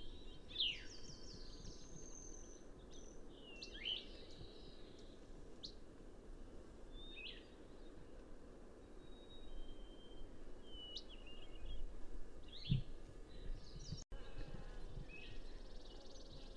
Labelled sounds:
Plumbeous Vireo (Vireo plumbeus)
- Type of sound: song